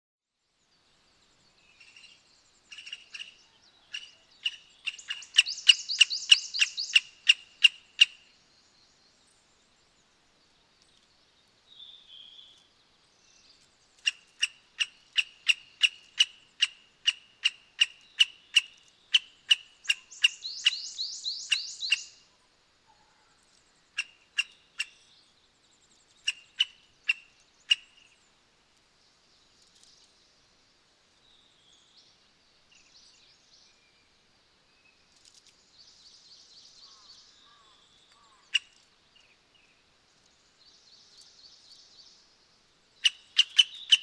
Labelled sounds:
Himalayan Woodpecker (Dendrocopos himalayensis)
- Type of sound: call
- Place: Lokat Bangus (Little Bangus Valley), Jammu and Kashmir, India
- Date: 2019-06-29 6:31